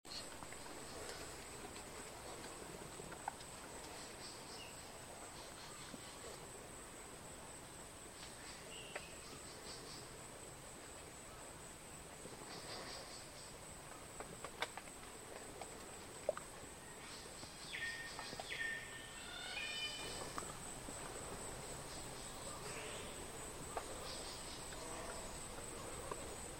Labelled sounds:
Flame Bowerbird (Sericulus ardens)
- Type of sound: call
- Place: Kwatu Lodge, Ketu River (Elevala River tributary), Western Province, Papua New Guinea
- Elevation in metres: 40
- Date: 2013-08-03 14:30